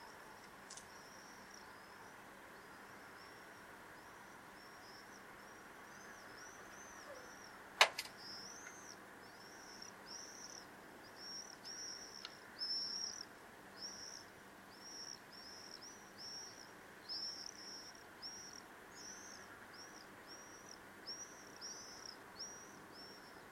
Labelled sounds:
Hooded Crow (Corvus cornix)
- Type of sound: call